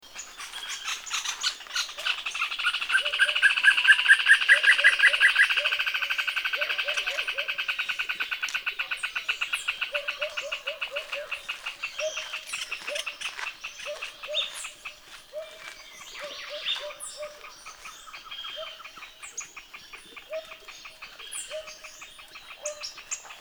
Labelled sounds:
Bamboo Foliage-gleaner (Anabazenops dorsalis)
- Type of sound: call, song
- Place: Nuevo Paraiso, Zamora-Chinchipe, Ecuador
- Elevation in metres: 960
- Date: 2011-08-14 06:45
- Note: calls and song from a pair of birds in response to playback. Picture by Roger Ahlman: